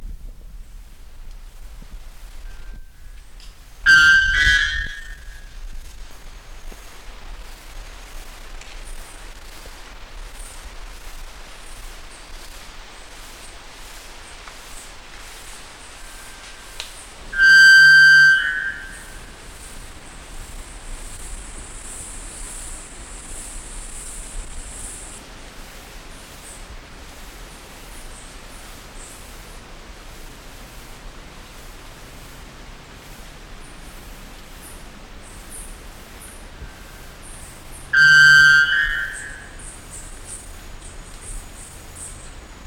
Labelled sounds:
White Bellbird (Procnias albus)
- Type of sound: song
- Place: Lower escalera, Bolivar, Venezuela
- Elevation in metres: 200
- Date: 1994-10-21 10:00
- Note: ID certainty 100%. (Archiv. tape 13 side B track 2 seq. A)